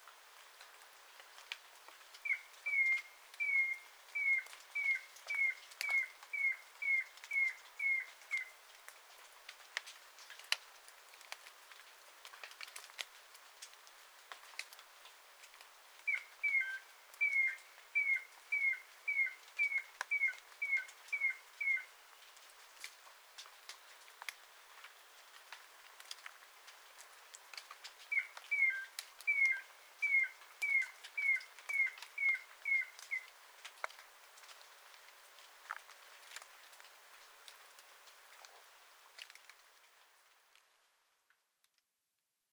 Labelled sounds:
Cajamarca Antpitta (Grallaria cajamarcae)